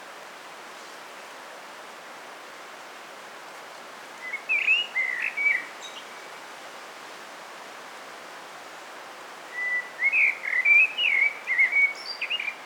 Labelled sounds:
Common Blackbird (Turdus merula)
- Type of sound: song